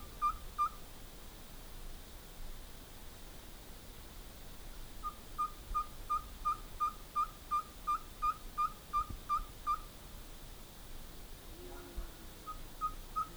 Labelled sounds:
Ferruginous Pygmy Owl (Glaucidium brasilianum)
- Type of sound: song